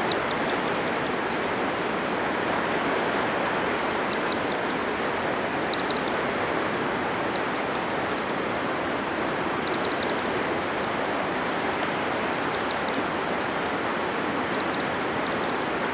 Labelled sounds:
Common Sandpiper (Actitis hypoleucos)